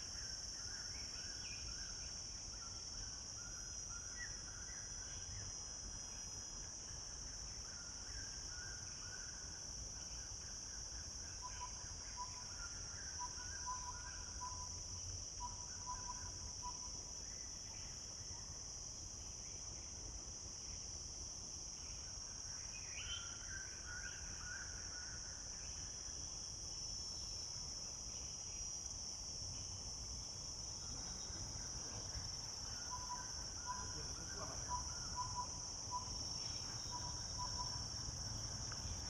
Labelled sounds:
Collared Owlet (Taenioptynx brodiei)